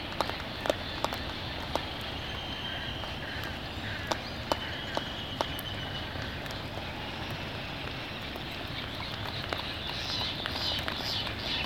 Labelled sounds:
Laysan Albatross (Phoebastria immutabilis)